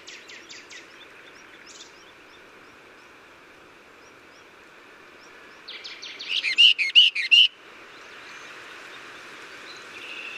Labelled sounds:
Western Orphean Warbler (Curruca hortensis)
- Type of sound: song